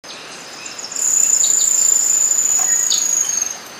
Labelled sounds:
Ochre-collared Piculet (Picumnus temminckii)
- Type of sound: song
- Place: Foz do Iguaçu, Foz do Iguaçu, Paraná, Brazil
- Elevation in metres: 180
- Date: 2017-09-23 09:13